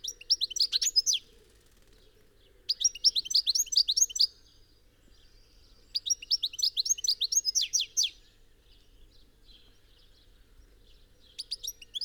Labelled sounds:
European Goldfinch (Carduelis carduelis)
- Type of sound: song